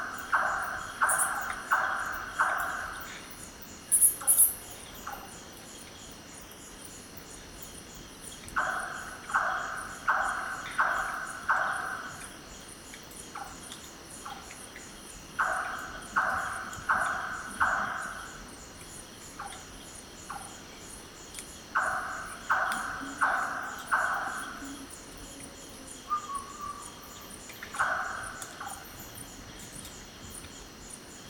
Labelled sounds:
Large-tailed Nightjar (Caprimulgus macrurus)
- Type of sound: song